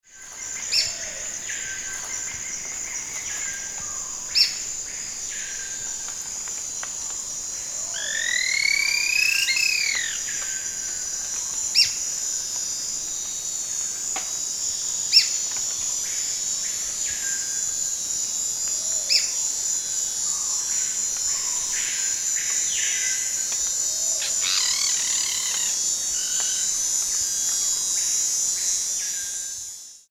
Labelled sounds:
White-crested Spadebill (Platyrinchus platyrhynchos)
- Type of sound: call, song
- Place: Maripasoula, Grand Inini, French Guiana
- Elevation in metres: 90
- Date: 2011-09-29